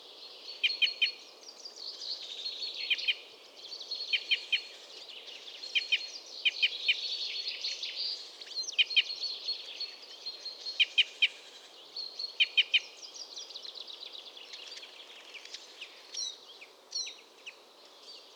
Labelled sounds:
Red Crossbill (Loxia curvirostra)
- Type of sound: alarm call, excitement calls
- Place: Saint-Léger-en-Yvelines, Yvelines, Île-de-France, France
- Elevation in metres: 130
- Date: 2021-03-07 08:00